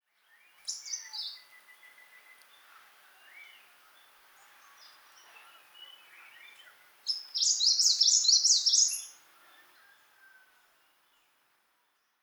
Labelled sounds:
Blyth's Leaf Warbler (Phylloscopus reguloides)
- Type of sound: call, song
- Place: Phou Fa, Phôngsali, Phongsali, Laos
- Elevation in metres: 1600
- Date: 2023-11-26 08:00
- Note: Not 100% certain; ID based on sonogram but not sure e.g. Hartert's can be excluded? Comments welcome